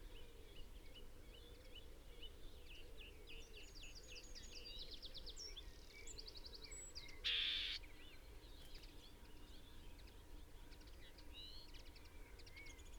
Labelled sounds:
Common Whitethroat (Curruca communis)
- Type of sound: call